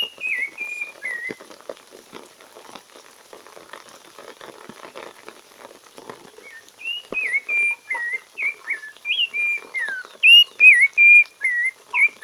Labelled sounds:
Rufous-bellied Thrush (Turdus rufiventris)
- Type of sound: song